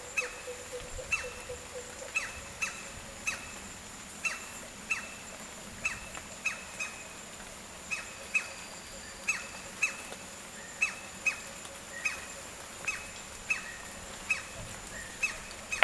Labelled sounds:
White-bellied Woodpecker (Dryocopus javensis)
- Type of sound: call